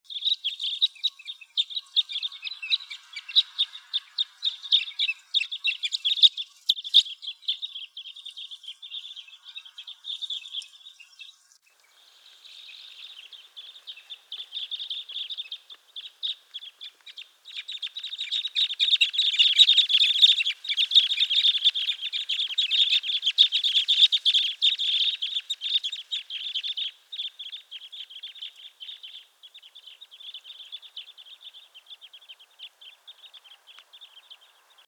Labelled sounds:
Red Crossbill (Loxia curvirostra)
- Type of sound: call, flight call
- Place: Onion Saddle to Barfoot Junction, Chiricahua Mtns., Arizona, United States
- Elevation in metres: 2300
- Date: 2023-12-19 10:40
- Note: two flocks, first 8-10 birds, then about 25 birds, departing from Douglas Firs (first flock had been mobbing a Mtn Pygmy-Owl); all calls in flight; look like kinked Type 2, also some lower frequency, different calls, that I guess are Type 2 excitement calls, or immature incomplete calls, or ?; interval altered at 0:11